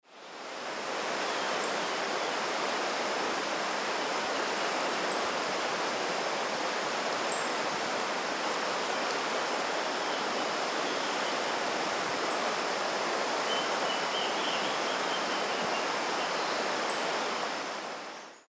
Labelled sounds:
Orange-billed Sparrow (Arremon aurantiirostris)
- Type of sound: call
- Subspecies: spectabilis
- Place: Reserva Maicu, Nangaritza, Zamora Chinchipe, Ecuador
- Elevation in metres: 850
- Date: 2014-06-20 06:30